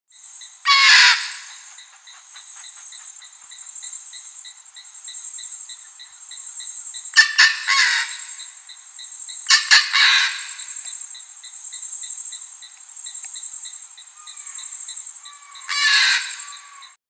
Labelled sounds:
Red-throated Caracara (Ibycter americanus)
- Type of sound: call
- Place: Rio Grande area, Bolivar, Venezuela
- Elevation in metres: 100
- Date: 1994-02-14
- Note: ID certainty 100%. (Archiv. tape 7 side B track 1 seq. A)